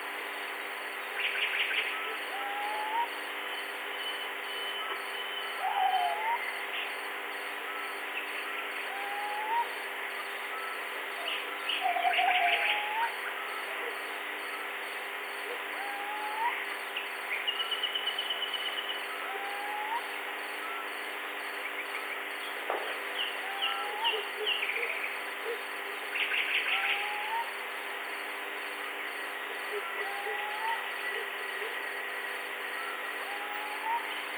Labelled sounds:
Tawny Owl (Strix aluco)
- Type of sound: song